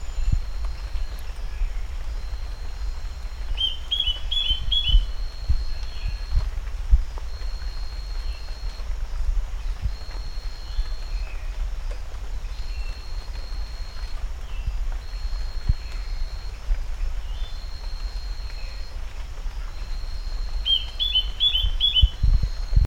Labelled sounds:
Willis's Antbird (Cercomacroides laeta)
- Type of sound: song